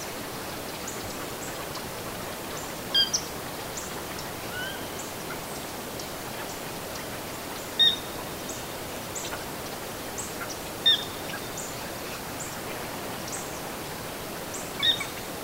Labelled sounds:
Sora (Porzana carolina)
- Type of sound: call